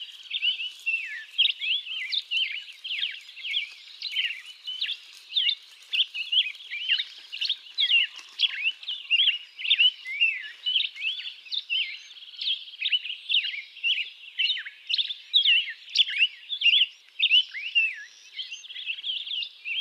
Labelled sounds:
Black-headed Grosbeak (Pheucticus melanocephalus)
- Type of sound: dawn song